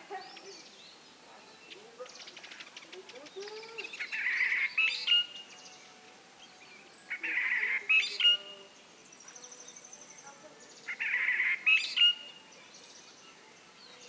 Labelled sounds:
Reunion Bulbul (Hypsipetes borbonicus)
- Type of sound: song